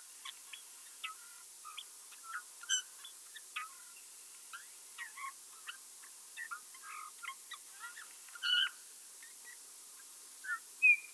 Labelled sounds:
Eurasian Bullfinch (Pyrrhula pyrrhula)
- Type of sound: song